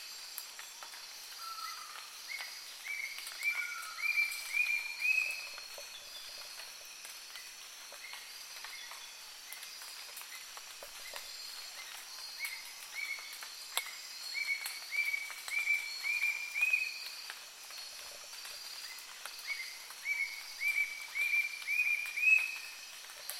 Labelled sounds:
Bright-rumped Attila (Attila spadiceus)
- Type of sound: song